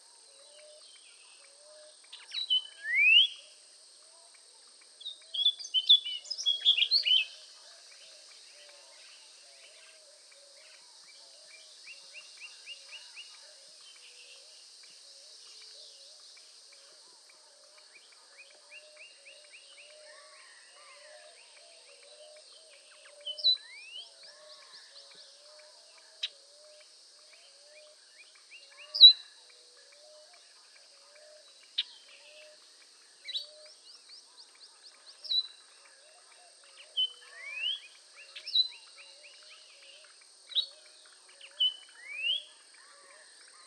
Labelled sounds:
Orchard Oriole (Icterus spurius)